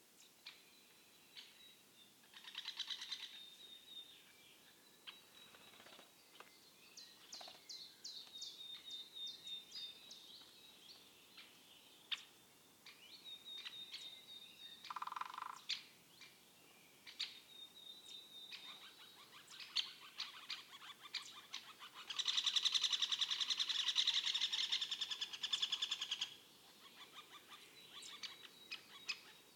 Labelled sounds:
Great Spotted Woodpecker (Dendrocopos major)